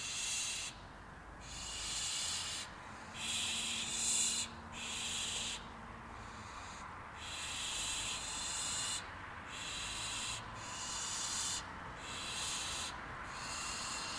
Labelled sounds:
Western Barn Owl (Tyto alba)